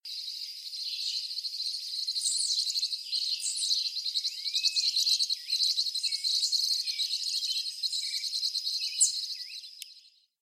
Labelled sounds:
Cobalt-rumped Parrotlet (Forpus xanthopterygius)
- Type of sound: flight call
- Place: Reserva Ecológica de Guapi Açu (REGUA), RJ, Brazil
- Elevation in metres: 30
- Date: 2015-11-01